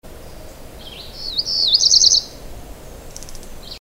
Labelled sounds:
Northern Parula (Setophaga americana)
- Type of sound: song
- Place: Cross Mountain, Norris, Tenessee, United States
- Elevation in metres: 1000
- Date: 2011-06-01
- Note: One song then bill snapping from an American Redstart that chased it out of the tree